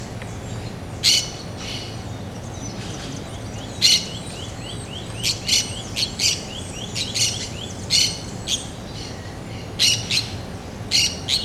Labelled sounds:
Tui Parakeet (Brotogeris sanctithomae)
- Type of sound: call
- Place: Ponta Negra, Manaus, Amazonas State, Brazil
- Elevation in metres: 30
- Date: 2004-08-01 10:00